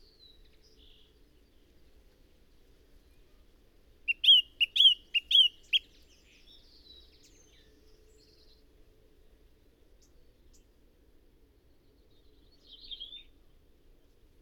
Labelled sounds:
Song Thrush (Turdus philomelos)
- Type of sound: song